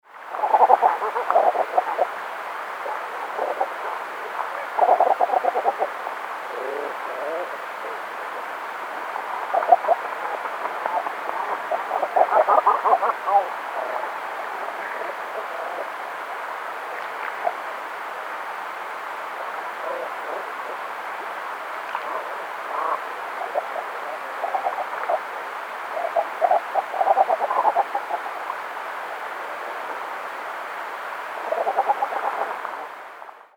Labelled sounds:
White-breasted Cormorant (Phalacrocorax lucidus)
- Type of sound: call
- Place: Vaalkop Dam, Bird Sanctuary section, North West, South Africa
- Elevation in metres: 1000
- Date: 2015-12-31 22:00
- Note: Soft growling and guttural chattery from a bunch of very distant birds roosting on a sandbank in the dam. Not seen (at night), but always present in that spot